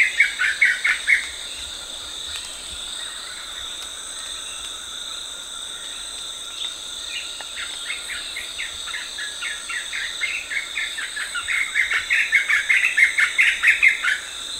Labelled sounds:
Yellow-whiskered Greenbul (Eurillas latirostris)
- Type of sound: song